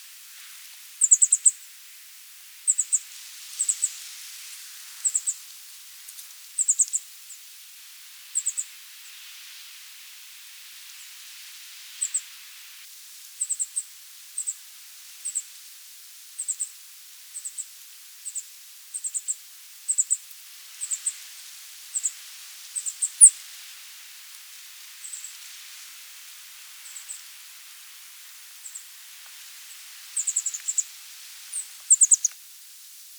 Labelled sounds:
Rock Bunting (Emberiza cia)
- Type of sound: alarm call, call
- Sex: female
- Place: Valleraugue, Gard, Occitanie, France
- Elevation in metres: 1400
- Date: 2017-07-14 10:00